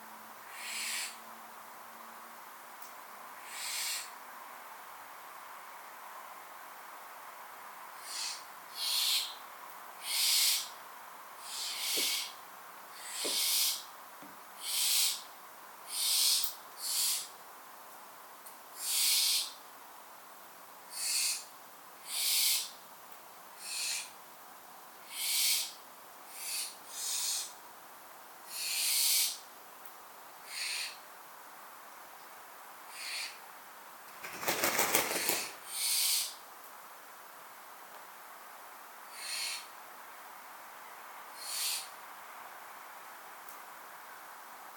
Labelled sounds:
Western Barn Owl (Tyto alba)